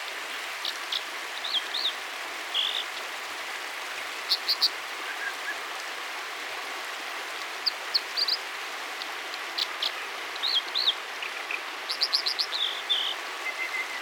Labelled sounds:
American Dipper (Cinclus mexicanus)